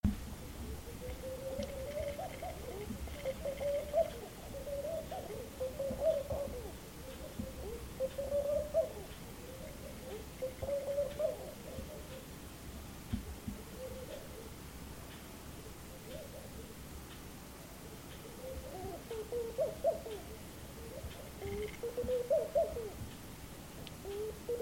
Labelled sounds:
Laughing Dove (Spilopelia senegalensis)
- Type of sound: call
- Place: Grahamstown, Western District, Eastern Cape, South Africa
- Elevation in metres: 480
- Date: 2015-08-08 05:30
- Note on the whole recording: Birds heard calling about two hours before sunrise in an early dawn chorus in winter from a suburban garden